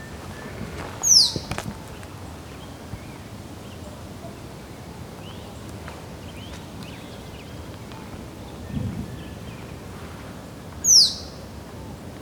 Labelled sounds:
Rose-throated Becard (Pachyramphus aglaiae)
- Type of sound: call
- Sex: female
- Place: Parque Estatal Cerro Punhuato, Mexico
- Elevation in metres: 2200
- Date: 2012-05-15 10:00